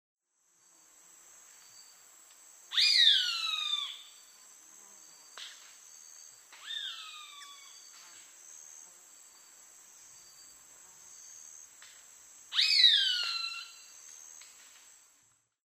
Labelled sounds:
Roadside Hawk (Rupornis magnirostris)
- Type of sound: Call
- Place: Flor de Inirida, Guainía, Colombia
- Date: 2021-11-19 16:30